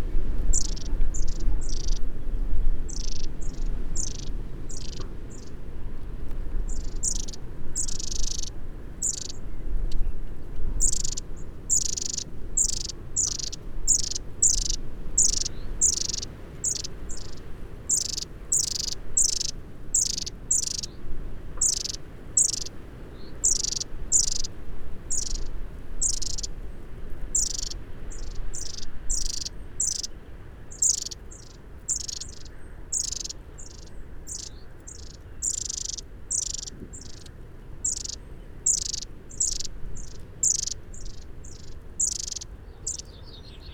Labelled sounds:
Long-tailed Tit (Aegithalos caudatus)
- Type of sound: call